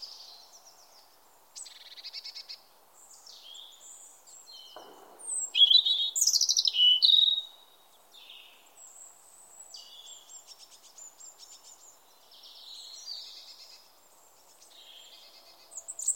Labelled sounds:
European Robin (Erithacus rubecula)
- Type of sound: song